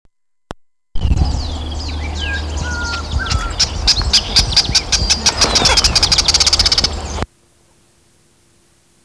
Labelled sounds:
Rufous-necked Foliage-gleaner (Syndactyla ruficollis)
- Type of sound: Song
- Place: Abra Porculla, Piura, Peru
- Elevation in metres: 1755
- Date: 2008-07-02 07:50